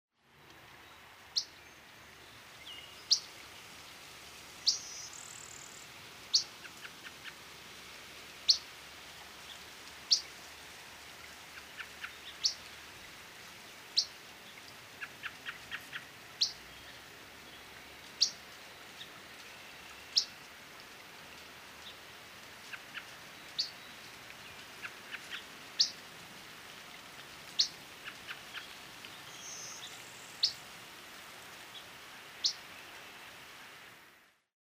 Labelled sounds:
Least Flycatcher (Empidonax minimus)
- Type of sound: call
- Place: Baxter's Hollow, Sauk County, Wisconsin, United States
- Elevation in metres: 340
- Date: 2011-05-17 16:31